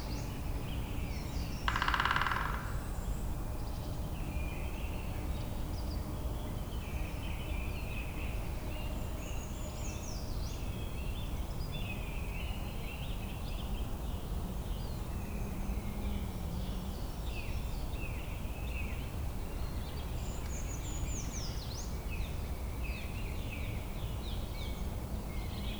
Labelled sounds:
Great Spotted Woodpecker (Dendrocopos major)